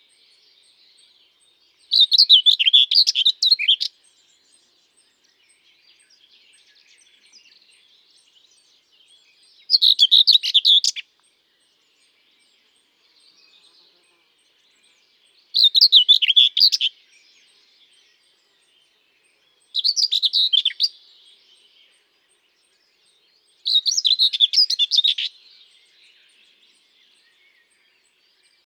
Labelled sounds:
Common Whitethroat (Curruca communis)
- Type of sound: song